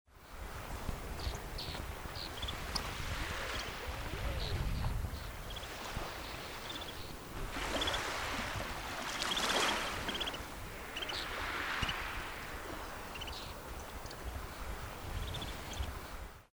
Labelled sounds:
Snow Bunting (Plectrophenax nivalis)
- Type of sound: call
- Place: Liseleje, Halsnæs Municipality, Denmark
- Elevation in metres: 0
- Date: 2014-11-09 09:00
- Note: habitat: beach behaviour: 3 birds foraging on the beach